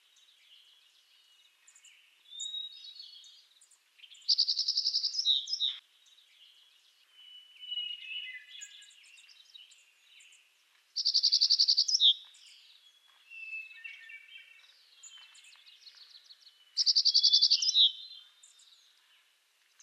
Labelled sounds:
Yellow-eyed Junco (Junco phaeonotus)
- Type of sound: song